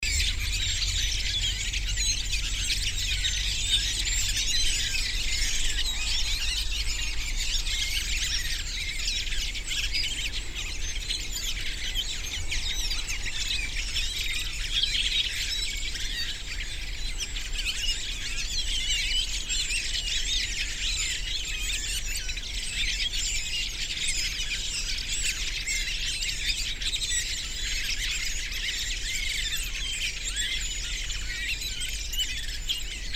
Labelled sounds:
Redwing (Turdus iliacus)
- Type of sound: call
- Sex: female, male
- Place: Dervaig, Argyll and Bute, Scotland, United Kingdom
- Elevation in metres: 10
- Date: 2013-04-13 18:43
- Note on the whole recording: Redwing flocking calls ... parabolic reflector ... not filtered